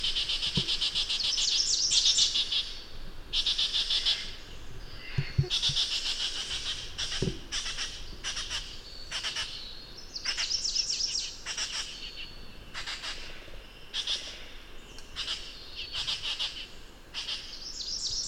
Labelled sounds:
Grey-barred Wren (Campylorhynchus megalopterus)
- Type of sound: call
- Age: adult
- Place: Oax, Mex, arroyo Guacamayas, Mexico
- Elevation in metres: 2700
- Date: 2021-06-22 08:30